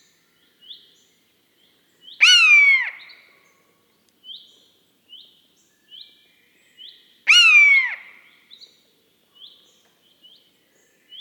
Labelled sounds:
Common Buzzard (Buteo buteo)
- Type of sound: alarm call